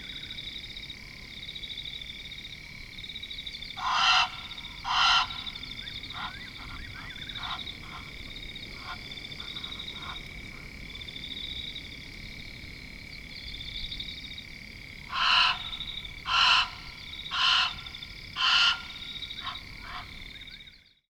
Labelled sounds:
Egyptian Goose (Alopochen aegyptiaca)
- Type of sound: call